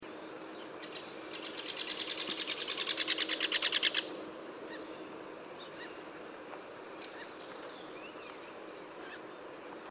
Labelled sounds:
Great Spotted Woodpecker (Dendrocopos major)
- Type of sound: call
- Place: Abrera, El Baix Llobregat, Catalunya, Spain
- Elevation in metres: 100
- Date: 2021-02-13 10:00